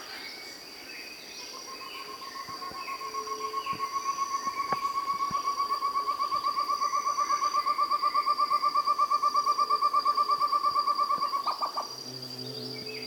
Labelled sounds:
Short-tailed Antthrush (Chamaeza campanisona)
- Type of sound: song
- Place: Cruce Caballero, San Pedro, Misiones, Argentina
- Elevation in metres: 600
- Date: 2022-12-08 05:00